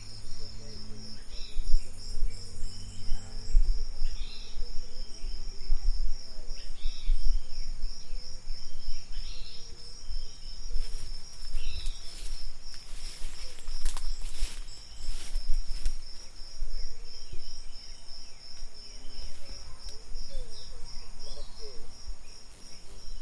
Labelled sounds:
Purple Honeycreeper (Cyanerpes caeruleus)
- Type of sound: call